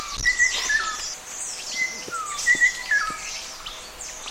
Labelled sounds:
Greater Racket-tailed Drongo (Dicrurus paradiseus)
- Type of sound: call, song
- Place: Gunung Halimun NP, West Java, Indonesia
- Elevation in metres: 1300
- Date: 2014-09-29 09:30